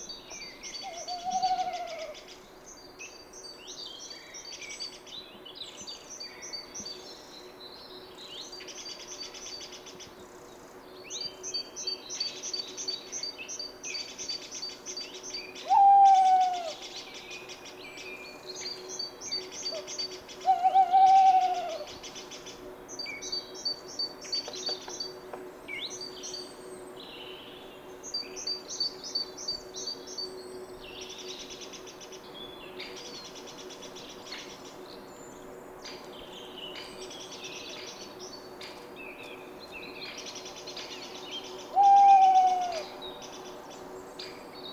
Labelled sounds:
Tawny Owl (Strix aluco)
- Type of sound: call